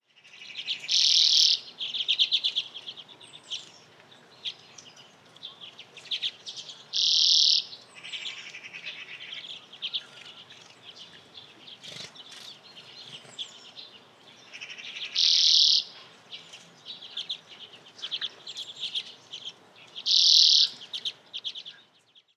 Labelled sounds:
Common Redpoll (Acanthis flammea)
- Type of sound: call
- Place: Umeå stad, Västerbottens län, Sweden
- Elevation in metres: 10
- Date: 2022-02-26 12:00